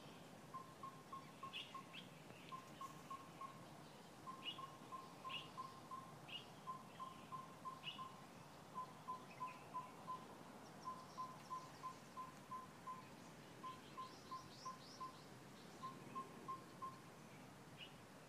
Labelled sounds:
Yellow-rumped Tinkerbird (Pogoniulus bilineatus)
- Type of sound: song